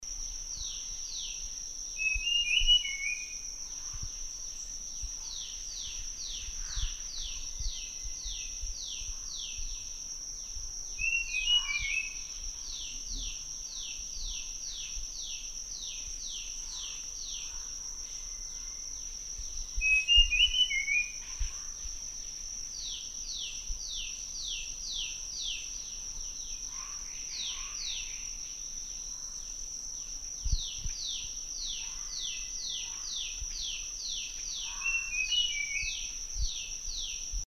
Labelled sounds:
Rufous-throated Fulvetta (Schoeniparus rufogularis)
- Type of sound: song
- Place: Bird Trail, Phu Suan Sai National Park, Thailand
- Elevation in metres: 1000
- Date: 2013-06-13 07:00
- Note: No modification. Evergreen forest. Bird feeding on ground, singing as it was going, with loud, fluty whistled phrase